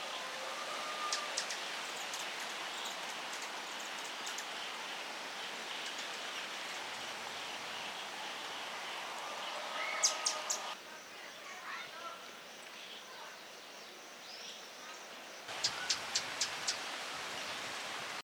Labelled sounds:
Swallow-tailed Hummingbird (Eupetomena macroura)
- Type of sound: song